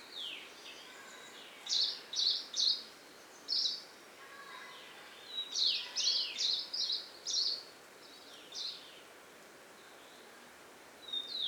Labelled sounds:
Two-barred Warbler (Phylloscopus plumbeitarsus)
- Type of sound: song